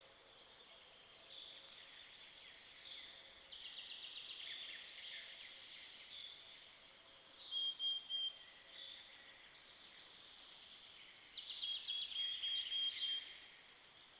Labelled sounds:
Willow Tit (Poecile montanus)
- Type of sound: song
- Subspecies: borealis
- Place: Russian Federation Gornomariyskiy rayon, Mari El Republic, Russian Federation
- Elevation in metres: 100
- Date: 2013-04-28 05:00